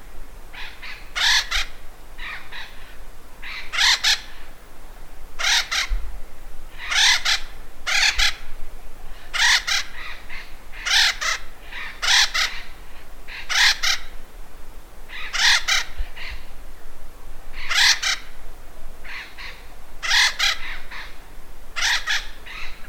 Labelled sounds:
Acorn Woodpecker (Melanerpes formicivorus)
- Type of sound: call